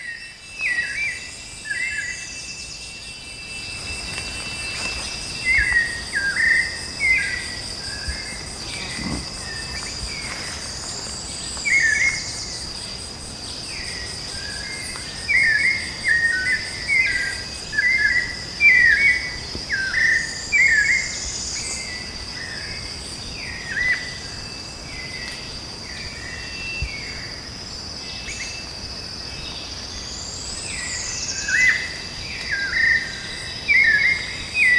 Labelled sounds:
White-necked Thrush (Turdus albicollis)
- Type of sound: song
- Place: PP Urugua-i, Misiones, Argentina
- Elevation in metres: 320
- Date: 2018-12-01 09:00